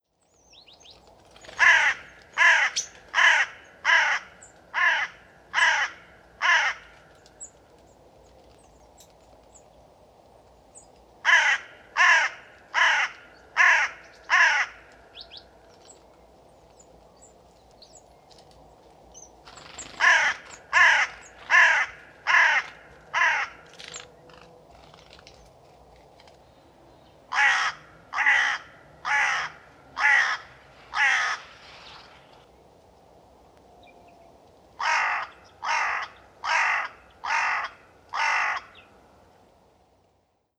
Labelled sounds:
Hooded Crow (Corvus cornix)
- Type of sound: call
- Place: Bådahällan, Umeå Municipality, Västerbotten County, Sweden
- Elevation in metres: 0
- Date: 2023-01-20 10:00